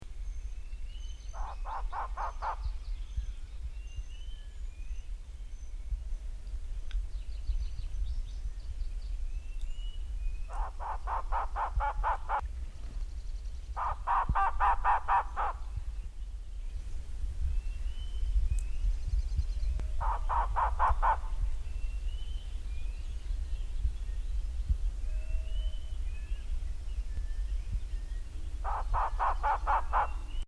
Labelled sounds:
Elegant Trogon (Trogon elegans)
- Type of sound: Song
- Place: Municipio de Galeana, Nuevo Leon, Mexico
- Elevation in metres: 2450
- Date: 2006-06-10 18:30